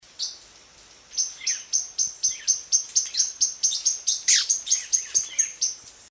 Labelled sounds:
Yellow-lored Tody-Flycatcher (Todirostrum poliocephalum)
- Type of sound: call
- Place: Reserva Ecológica de Guapiaçu, RJ, Brazil
- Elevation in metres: 50
- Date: 2009-07-10 09:20